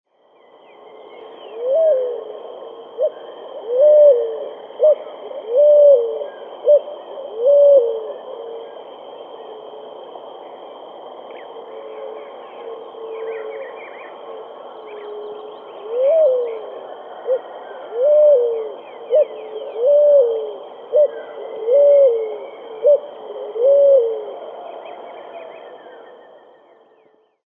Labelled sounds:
Pale-vented Pigeon (Patagioenas cayennensis)
- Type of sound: song
- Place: Argentina Yatebo, Misiones, Argentina